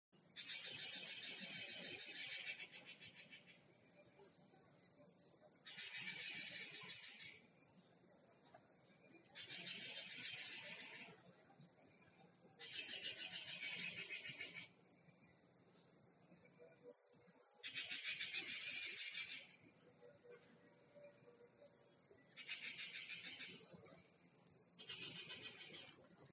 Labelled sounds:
Rufous Treepie (Dendrocitta vagabunda)
- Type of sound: call
- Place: Dhaka, Bangladesh., Bangladesh
- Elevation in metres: 10
- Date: 2018-12-15 11:23